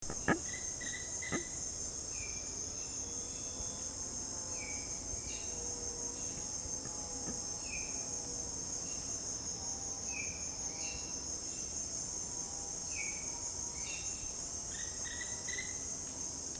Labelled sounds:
Flammulated Bamboo Tyrant (Hemitriccus flammulatus)
- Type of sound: call
- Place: Rio Branco, Rio Branco, Acre, Brazil
- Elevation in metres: 160
- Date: 2014-05-28 16:26